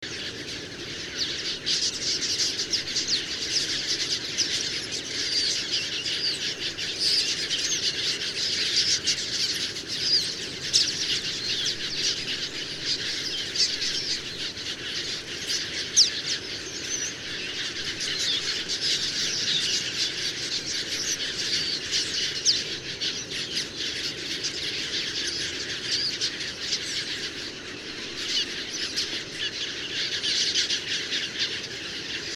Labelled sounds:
Red-billed Quelea (Quelea quelea)
- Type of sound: call, song
- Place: Rufisque, Dakar, Senegal
- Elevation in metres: 0
- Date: 2007-02-08 17:30